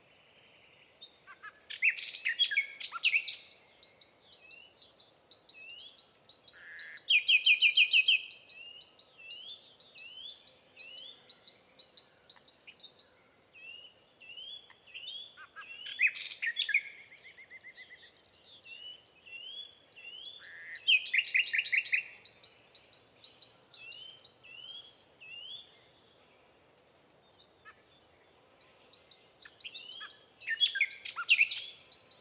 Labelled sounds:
Common Nightingale (Luscinia megarhynchos)
- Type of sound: song